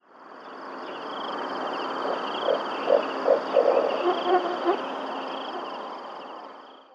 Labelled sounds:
Dusky Eagle-Owl (Bubo coromandus)
- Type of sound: song
- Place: Sabak Bernam (near Sekinchan), Selangor, Malaysia
- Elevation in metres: 10
- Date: 2018-12-26 06:30